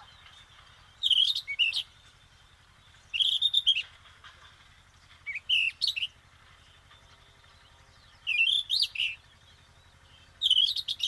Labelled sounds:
Rufous-tailed Scrub Robin (Cercotrichas galactotes)
- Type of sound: song